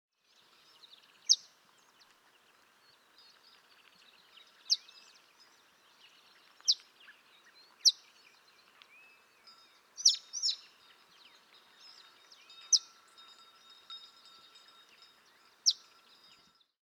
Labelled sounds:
Rufous-collared Sparrow (Zonotrichia capensis)